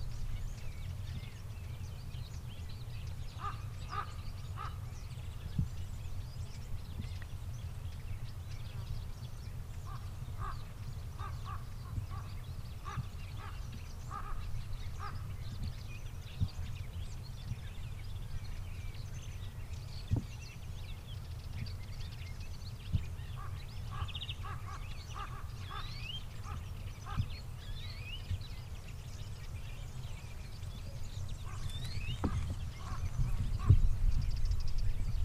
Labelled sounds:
Northern Raven (Corvus corax)
- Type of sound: flight call